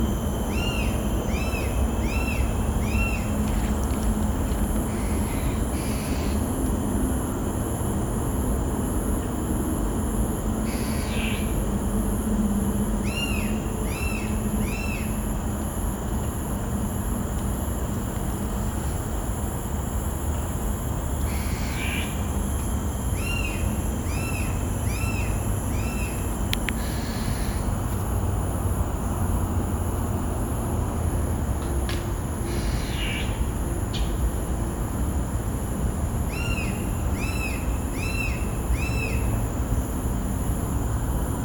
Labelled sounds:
Banded Woodpecker (Chrysophlegma miniaceum)
- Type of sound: song
- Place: Mount Faber Park, Singapore
- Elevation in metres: 100
- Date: 2020-11-28 17:00